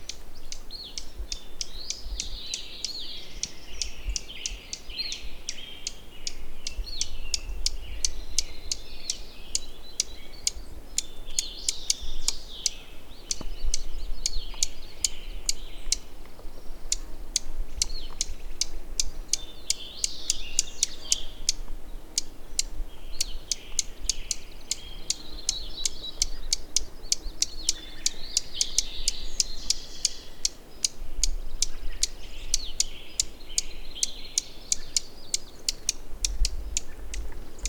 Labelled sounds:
Dark-eyed Junco (Junco hyemalis)
- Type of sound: call
- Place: Haskell Peak Road, Tahoe National Forest (near Calpine), Sierra, California, United States
- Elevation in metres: 2100
- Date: 2012-06-22 07:25
- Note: Succession of smack calls. Habitat is montane Jeffrey pine forest interspersed with meadows and clearcuts